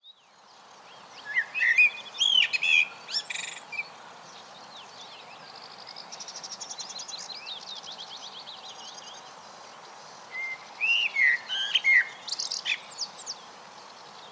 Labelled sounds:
Common Blackbird (Turdus merula)
- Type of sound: song
- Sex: male
- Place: Viikki-Vanhankaupunginlahti, Helsinki, Uusimaa, Finland
- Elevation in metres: 0
- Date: 2021-05-19 13:15
- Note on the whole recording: A creative singer with mechanic sound and an "ambulance" theme from 1'07'' on